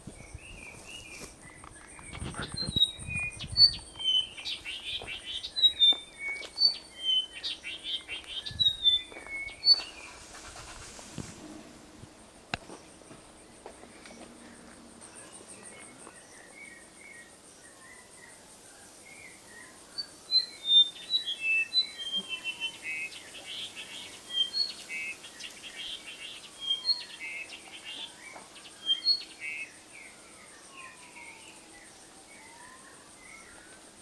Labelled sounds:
Brown-throated Wattle-eye (Platysteira cyanea)
- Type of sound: masl approx song
- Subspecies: cyanea
- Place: Shai Hills Reserve, Ghana
- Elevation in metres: 30
- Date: 2021-10-28 10:30